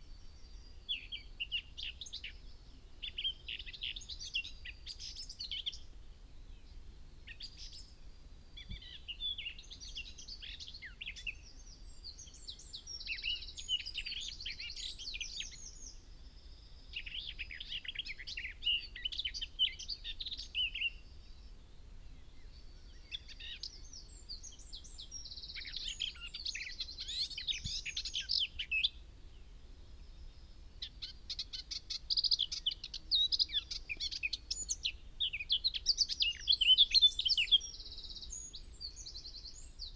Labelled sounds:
Eurasian Blackcap (Sylvia atricapilla)
- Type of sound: song